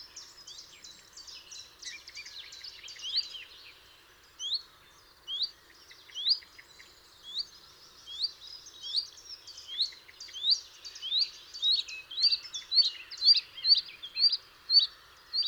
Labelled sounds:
Bluethroat (Luscinia svecica)
- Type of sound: song